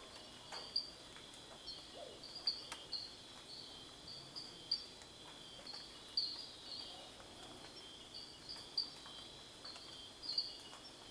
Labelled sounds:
Mottled Owl (Strix virgata)
- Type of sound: call